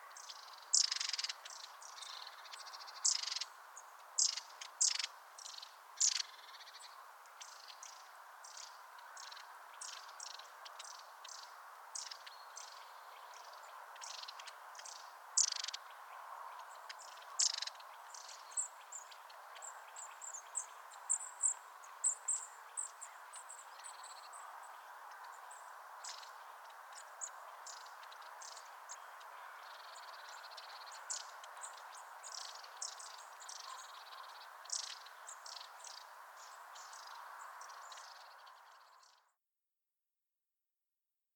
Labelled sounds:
Long-tailed Tit (Aegithalos caudatus)